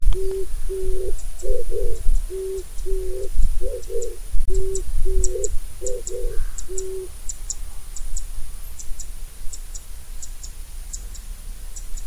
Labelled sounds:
Oriental Turtle Dove (Streptopelia orientalis)
- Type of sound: song
- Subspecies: stimpsoni
- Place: Minami-Daito Island, Japan
- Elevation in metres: 5
- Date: 2014-06-03 16:30